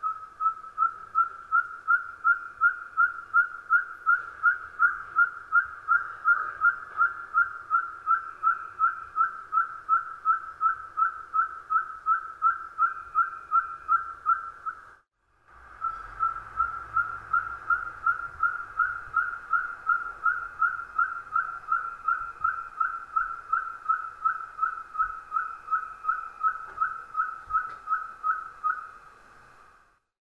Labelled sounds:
Ferruginous Pygmy Owl (Glaucidium brasilianum)
- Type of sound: song